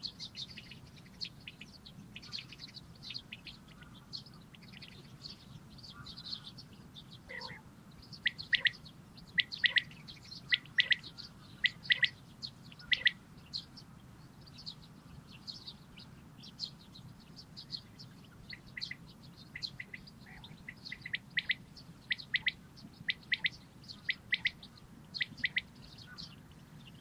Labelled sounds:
Common Quail (Coturnix coturnix)